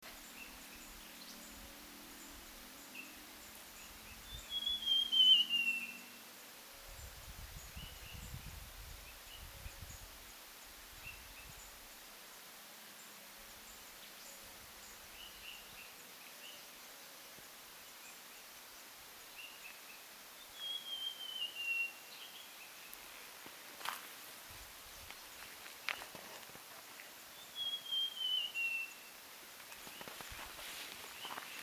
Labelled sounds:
Grey Sibia (Heterophasia gracilis)
- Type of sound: song
- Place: Mindat, Chin State, Myanmar
- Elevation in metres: 2800
- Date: 2017-01-08 07:30
- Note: A single Grey Sibia, about 4 meters above ground on a distant busy, about 25 meters away. The song is heard three times on this recording: at 5 seconds, 21 seconds, and 27 seconds